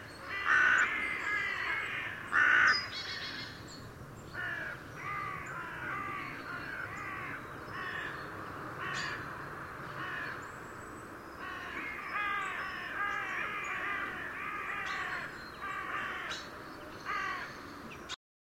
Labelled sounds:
Carrion Crow (Corvus corone)